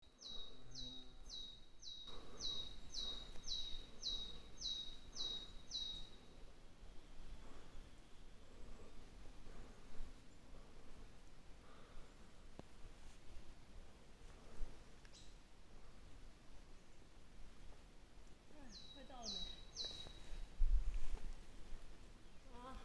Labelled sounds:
Green-backed Tit (Parus monticolus)
- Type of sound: song
- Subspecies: insperatus
- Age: adult
- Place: Taiwan, Taichung City
- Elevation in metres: 2300
- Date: 2021-04-05 11:57